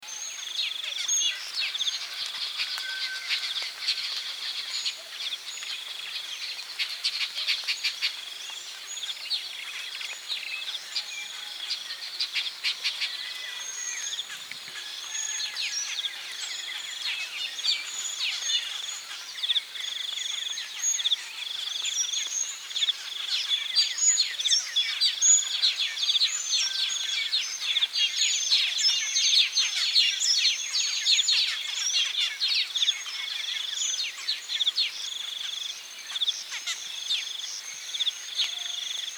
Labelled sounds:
Taveta Weaver (Ploceus castaneiceps)
- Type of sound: call, song
- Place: Lake Duluti, Arusha, Arusha Region, Tanzania
- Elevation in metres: 1300
- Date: 2017-11-10 15:05